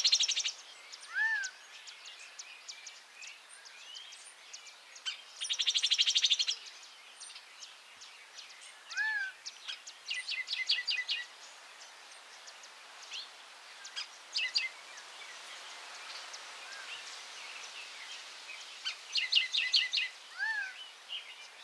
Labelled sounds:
Canyon Towhee (Melozone fusca)
- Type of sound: song